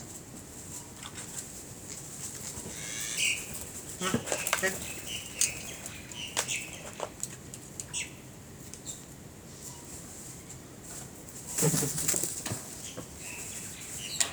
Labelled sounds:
Australian White Ibis (Threskiornis molucca)
- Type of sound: call